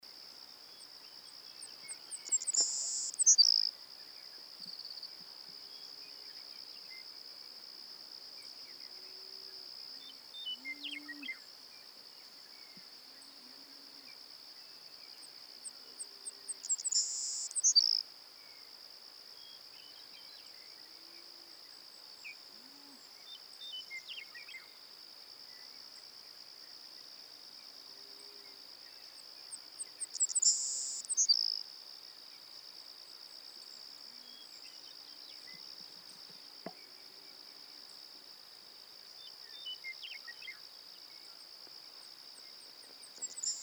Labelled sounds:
Savannah Sparrow (Passerculus sandwichensis)
- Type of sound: call, song
- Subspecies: rufofuscus
- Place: Madera, Madera, Chihuahua, Mexico
- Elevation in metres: 2000
- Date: 2013-08-11 07:51
- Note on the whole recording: subspecies of Friedmann, Griscom, & Moore; in IOC terms, I would guess subsumed into brunnescens, but I'm not sure; Individual No 3; calls mixed with Blue Grosbeak calls